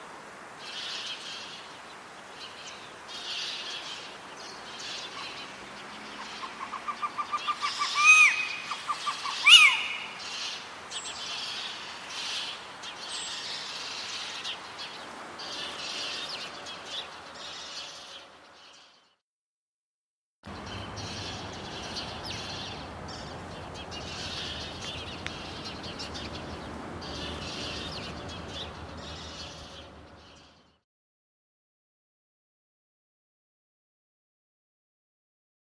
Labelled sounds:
Little Owl (Athene noctua)
- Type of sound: call
- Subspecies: indigena
- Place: Dumlupınar Mahallesi, Nilüfer, Bursa, Turkey
- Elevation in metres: 160
- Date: 2015-09-18 07:30
- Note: Audio extracted from video taken with Canon 7D. High-pass filter with Audacity, then some amplification to increase volume. Clip was trimmed to highlight just the owl call, which only occurred once during observations